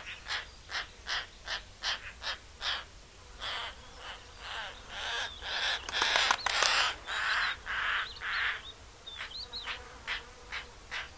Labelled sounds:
European Roller (Coracias garrulus)
- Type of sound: call